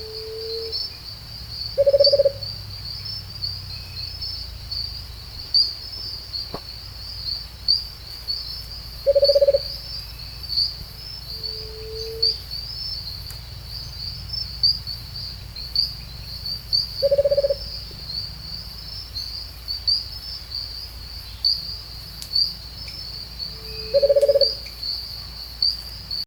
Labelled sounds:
Rufous-capped Motmot (Baryphthengus ruficapillus)